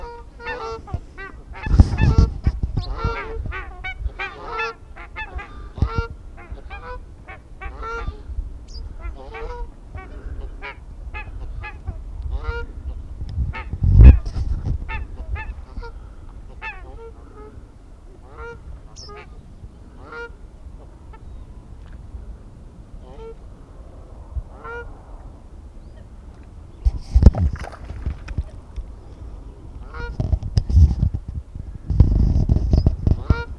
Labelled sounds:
South African Shelduck (Tadorna cana)
- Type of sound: call
- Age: adult
- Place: Wolwas dam, Reddersburg, South Africa
- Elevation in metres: 1400
- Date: 2024-03-17 10:00